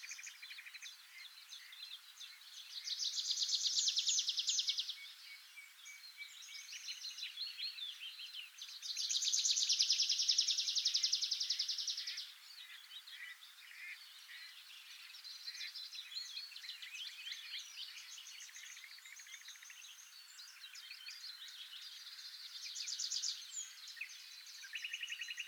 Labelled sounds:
Tree Pipit (Anthus trivialis)
- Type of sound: song